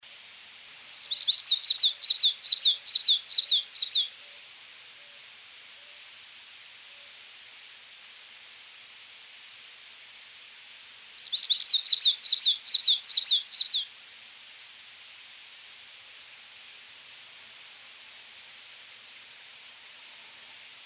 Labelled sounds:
Stripe-tailed Yellow Finch (Sicalis citrina)
- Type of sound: call, song
- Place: Cimento Rio Branco, Rio Branco do Sul, Paraná, Brazil
- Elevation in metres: 1020
- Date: 1995-02-17 6:15
- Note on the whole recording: DCB 063-4, natural song,calls after play-back